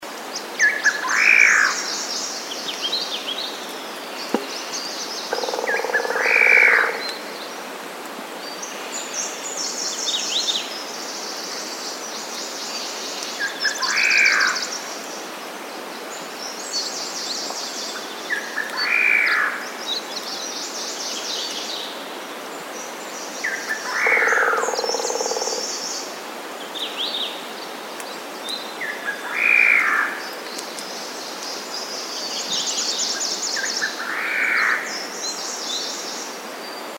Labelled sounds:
Great Parrotbill (Conostoma aemodium)
- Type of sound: song
- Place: Wu Yi-Peng, Sichuan, China
- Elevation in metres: 2550
- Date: 2006-04-25 09:00